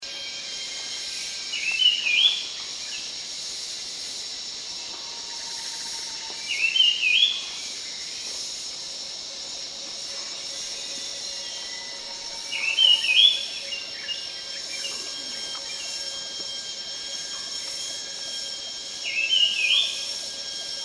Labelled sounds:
White-chested Babbler (Pellorneum rostratum)
- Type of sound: call
- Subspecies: macropterum
- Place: Sabah: Sepilok, Borneo, Malaysia
- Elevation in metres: 30
- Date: 1996-07-24